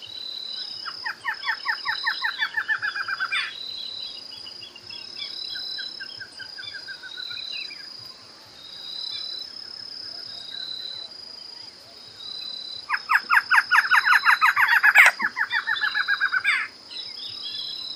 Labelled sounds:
Barred Antshrike (Thamnophilus doliatus)
- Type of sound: song
- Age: adult
- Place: Piscicultura - Goiânia, Goiânia, Goiás, Brazil
- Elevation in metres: 700
- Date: 2022-04-03 7:02